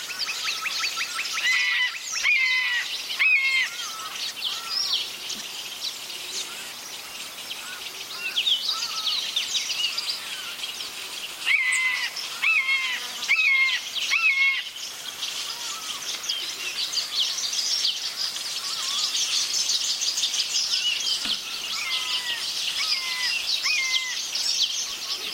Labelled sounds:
Jackal Buzzard (Buteo rufofuscus)
- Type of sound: call
- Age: juvenile
- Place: Grahamstown, Western District, Eastern Cape, South Africa
- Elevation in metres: 480
- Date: 2015-12-26 09:00
- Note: Bird seen calling while flying overhead in the early morning and joined by an adult later on. Recorded in summer